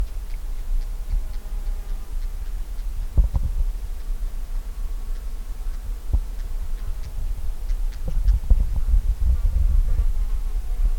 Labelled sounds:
Chestnut-collared Swift (Streptoprocne rutila)
- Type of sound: flight call
- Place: Canaan - Ratachal 1, Peru
- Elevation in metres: 2100
- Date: 2022-07-11 08:30